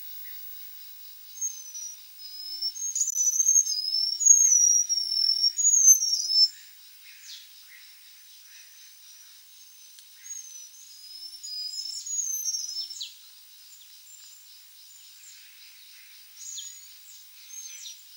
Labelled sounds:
Rufous-browed Flycatcher (Anthipes solitaris)
- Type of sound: song